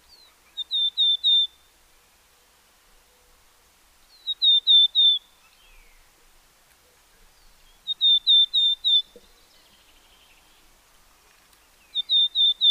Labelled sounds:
Willow Tit (Poecile montanus)
- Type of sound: song